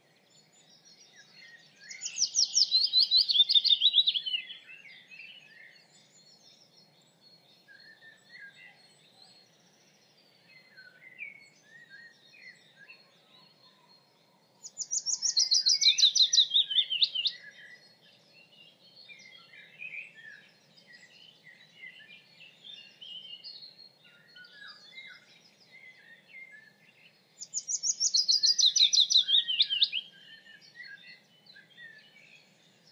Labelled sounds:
Willow Warbler (Phylloscopus trochilus)
- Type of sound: song